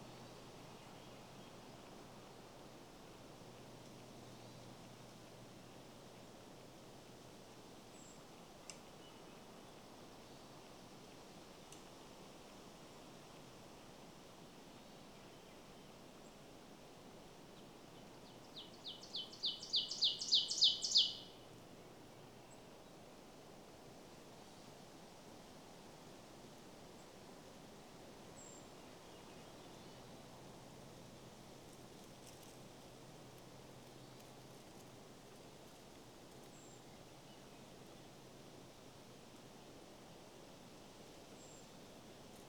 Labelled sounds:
Ovenbird (Seiurus aurocapilla)
- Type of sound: song